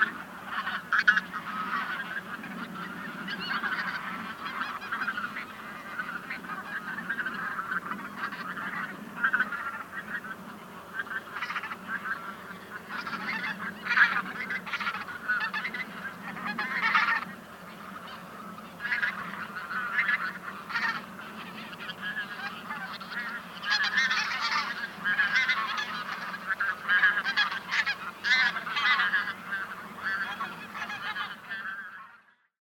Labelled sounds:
Tundra Bean Goose (Anser serrirostris)
- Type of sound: call